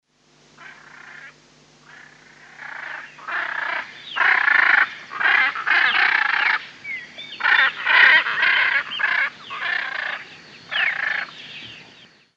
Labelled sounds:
Hyacinth Macaw (Anodorhynchus hyacinthinus)
- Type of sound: call
- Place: Ruta Transpantaneira, Pantanal, MG, Brazil
- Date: 1996-12-01